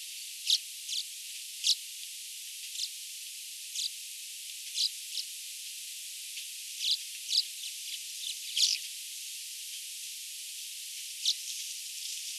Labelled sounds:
Blue-and-white Swallow (Pygochelidon cyanoleuca)
- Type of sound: flight call